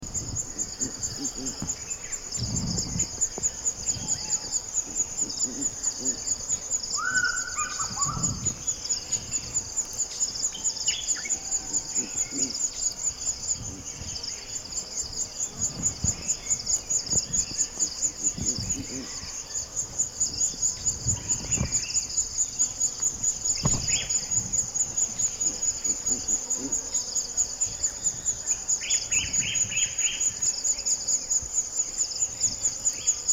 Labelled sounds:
Dark-capped Bulbul (Pycnonotus tricolor)
- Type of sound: call, song
- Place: Gwassi Hills (western foothills), Nyanza, Kenya
- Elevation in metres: 1150
- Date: 2015-10-31 08:30
- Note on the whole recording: Previously misidentified as Kretschmer's Longbill